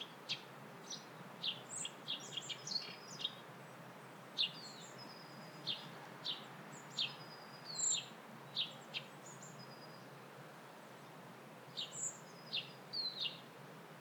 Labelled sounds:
Eurasian Tree Sparrow (Passer montanus)
- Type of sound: call